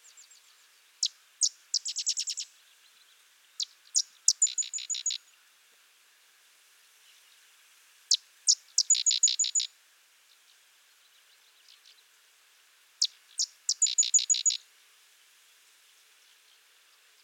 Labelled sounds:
Sedge Wren (Cistothorus stellaris)
- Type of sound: song